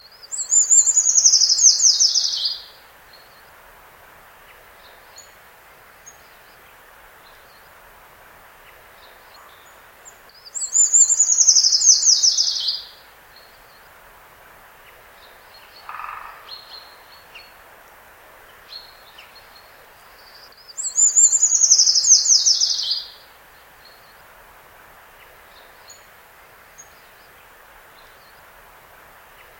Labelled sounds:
Eurasian Treecreeper (Certhia familiaris)
- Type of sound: song
- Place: Tikkamäki, Muurame, Central Finland, Finland
- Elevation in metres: 140
- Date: 2008-04-18 07:00